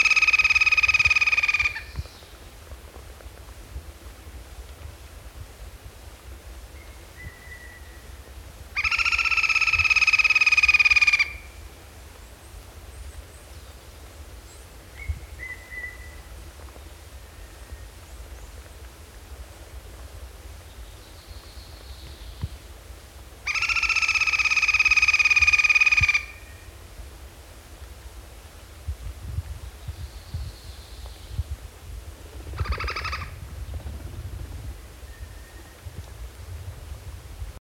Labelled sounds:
Andean Flicker (Colaptes rupicola)